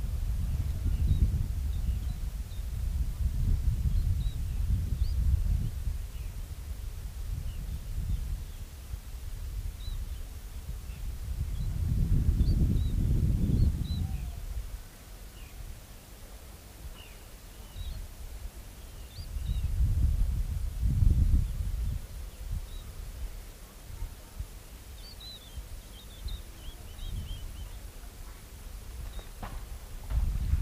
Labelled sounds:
Hunstein's Mannikin (Lonchura hunsteini)